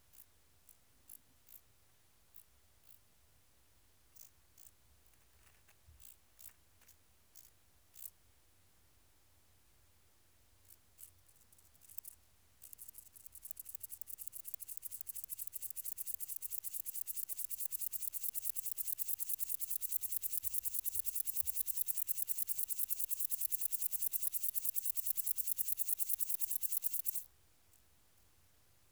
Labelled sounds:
Chorthippus apricarius
- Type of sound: courtship song